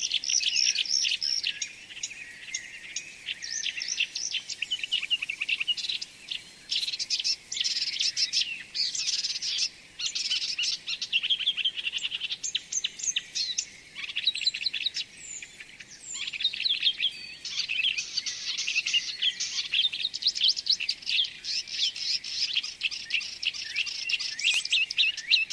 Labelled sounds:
Marsh Warbler (Acrocephalus palustris)